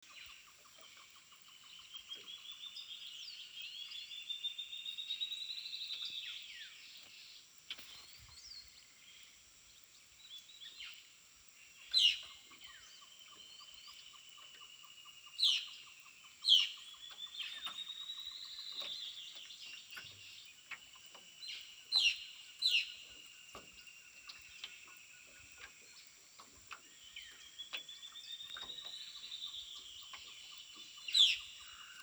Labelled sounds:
Band-tailed Antbird (Hypocnemoides maculicauda)
- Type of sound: flight call, song
- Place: Parque Nacional da Serra do Divisor, State of Acre, Brazil
- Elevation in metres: 340
- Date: 2021-10-06 06:00